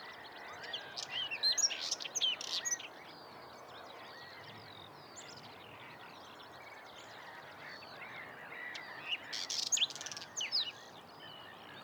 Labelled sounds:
Whinchat (Saxicola rubetra)
- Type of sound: song
- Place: Reola, Kambja Parish, Tartu maakond, Estonia
- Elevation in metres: 30
- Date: 2023-04-25 06:42
- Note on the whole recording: HPF 500Hz+6dB used; bird singing high in the treetop